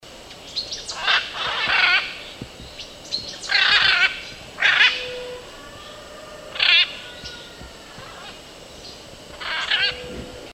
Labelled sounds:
Blue-and-yellow Macaw (Ara ararauna)
- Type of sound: flight call
- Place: Bosque Camino Chagra II / Comunidad Guacamayo - Araracuara / Solano, Caqueta, Colombia
- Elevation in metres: 130
- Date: 2022-02-19 06:30